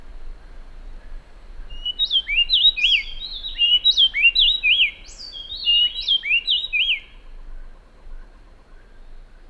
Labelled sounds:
Spot-breasted Wren (Pheugopedius maculipectus)
- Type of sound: song
- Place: Cayo; Moonracer Farm, Belize
- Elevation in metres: 285
- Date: 2016-05-10 17:00